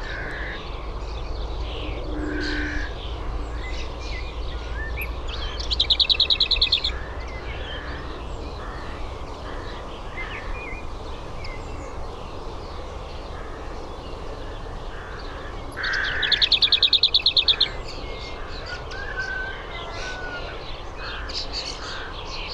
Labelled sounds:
Lesser Whitethroat (Curruca curruca)
- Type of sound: song